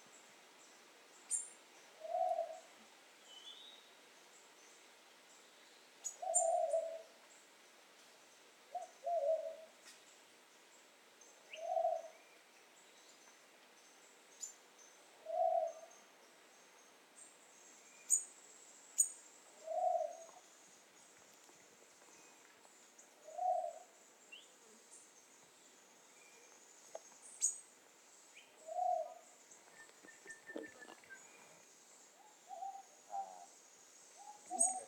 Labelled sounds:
Plumbeous Pigeon (Patagioenas plumbea)